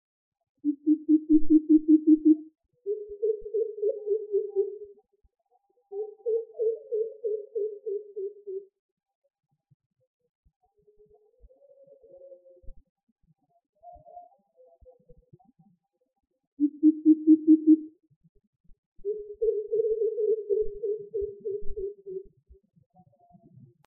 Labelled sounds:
Greater Coucal (Centropus sinensis)
- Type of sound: call, song
- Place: Aldona, North Goa, Goa, India
- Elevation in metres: 0
- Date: 2012-04-26 07:07